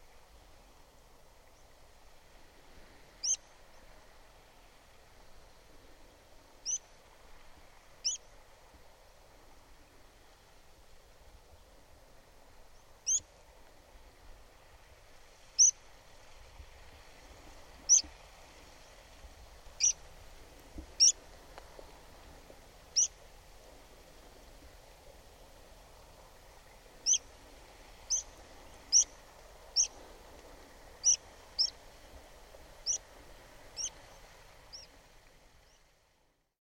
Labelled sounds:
Water Pipit (Anthus spinoletta)
- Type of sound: call